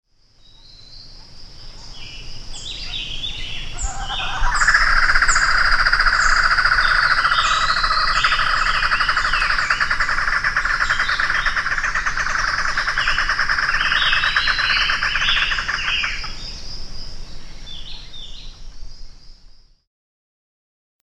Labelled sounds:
Grey Laughingthrush (Garrulax maesi)
- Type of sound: song
- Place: Tam Dao, Vietnam
- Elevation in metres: 800